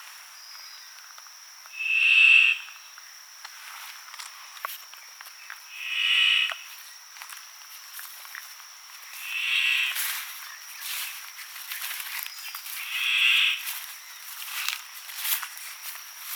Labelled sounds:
Willard's Sooty Boubou (Laniarius willardi)
- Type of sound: call
- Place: Buhoma2, Bwindi Impenetrable Forest, Uganda
- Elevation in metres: 1500
- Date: 2018-08-08 14:30
- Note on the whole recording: Natural calls from single individual 15 meters high in tall tree near stream about 5.5 kms. on mail trail from park entrance gate